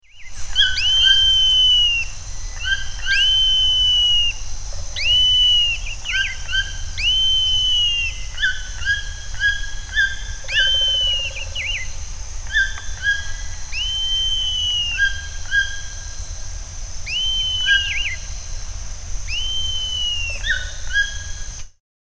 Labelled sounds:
Rusty-margined Flycatcher (Myiozetetes cayanensis)
- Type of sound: call
- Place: Parauapebas, Pará, Brazil
- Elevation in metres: 240
- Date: 2022-06-29 09:11